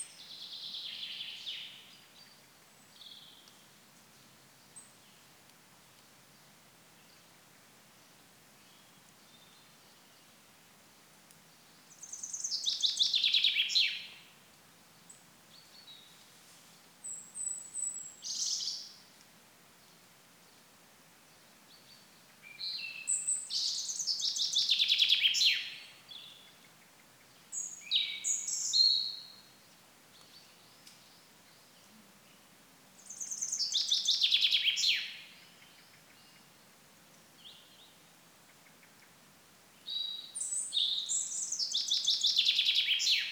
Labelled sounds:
Common Chaffinch (Fringilla coelebs)